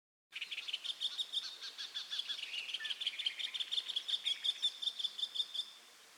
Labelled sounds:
Yemen Warbler (Curruca buryi)
- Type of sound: call, subsong
- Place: Aseer Province, Saudi Arabia
- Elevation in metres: 2400
- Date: 2019-04-12 06:30